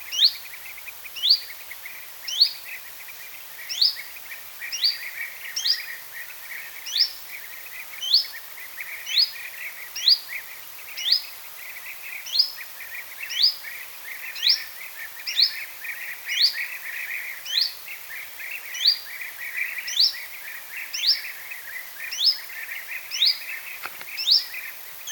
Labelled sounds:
Common Chiffchaff (Phylloscopus collybita)
- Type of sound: call